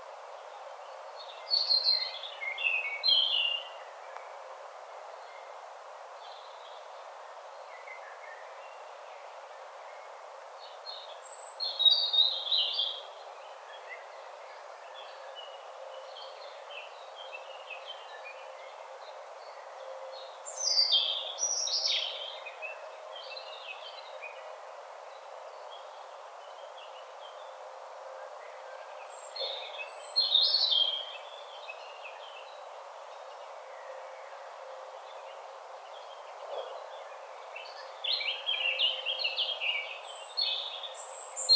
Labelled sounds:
European Robin (Erithacus rubecula)
- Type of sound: song